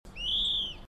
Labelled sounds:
Yellow-bellied Elaenia (Elaenia flavogaster)
- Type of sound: song, single song
- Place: Encarnacion, Dep Itapua, Paraguay
- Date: 2008-09-27